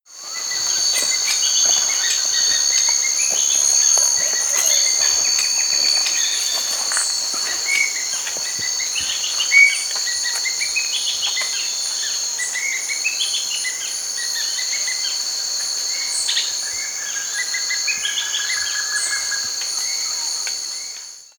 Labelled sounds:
Guianan Streaked Antwren (Myrmotherula surinamensis)
- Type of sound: song
- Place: Piste du carbet Bonaventure, French Guiana
- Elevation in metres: 110
- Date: 2020-07-22 07:00